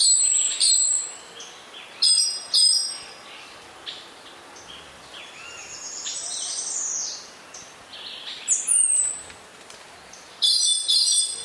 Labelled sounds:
Blacksmith Thrush (Turdus subalaris)
- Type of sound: song